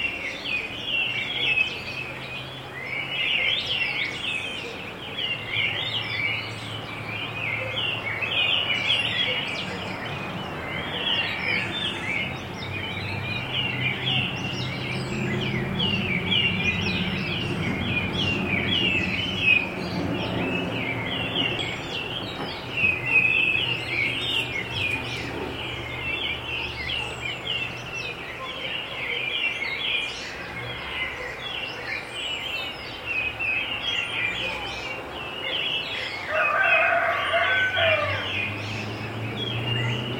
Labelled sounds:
Great Thrush (Turdus fuscater)
- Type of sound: song